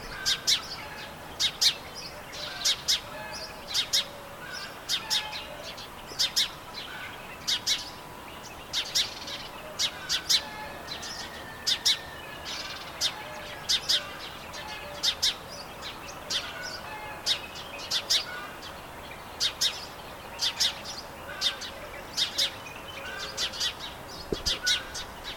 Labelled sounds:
House Sparrow (Passer domesticus)
- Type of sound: song, pretty sure it is a song
- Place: Al Jimi oasis, Al Ain, Eastern Region, أبو ظبي, United Arab Emirates
- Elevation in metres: 280
- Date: 2018-12-01 09:00
- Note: Recorded with my ZOOM H5 Handy Recorder. High Pass Filter applied in Audacity In Al Jimi oasis to look for the Pallid Scops Owl, but the owl is not there, but there is a nice sounding House Sparrow in the tree